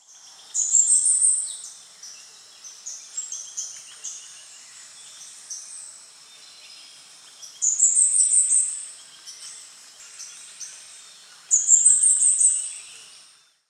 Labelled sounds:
Orange-bellied Flowerpecker (Dicaeum trigonostigma)
- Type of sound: call, song
- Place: Sri Phang Nga National Park, Khura Buri, Chang Wat Phang-nga, Thailand
- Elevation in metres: 70
- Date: 2016-04-14 07:30